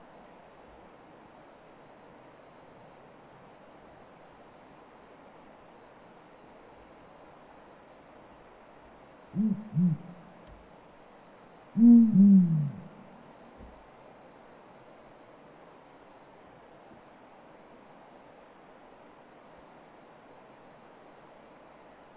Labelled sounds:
Blakiston's Fish Owl (Bubo blakistoni)
- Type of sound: duet